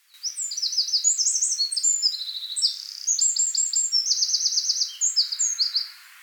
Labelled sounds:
Eurasian Wren (Troglodytes troglodytes)
- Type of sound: song
- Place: Gemeinde Aigen im Ennstal (near Aiglern), Liezen, Steiermark, Austria
- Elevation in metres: 750
- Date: 2022-03-28 19:00